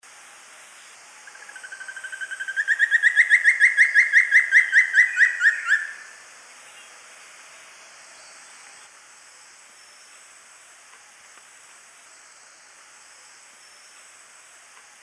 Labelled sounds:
Buff-throated Woodcreeper (Xiphorhynchus guttatus)
- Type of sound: song
- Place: Igarapé do Limão, Ilha do Curuá, Arquipélago do Bailique, Macapá, Amapá, Brazil
- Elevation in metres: 30
- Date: 1996-11-14 10:00
- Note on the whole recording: DCB 122-11, natural and after play-back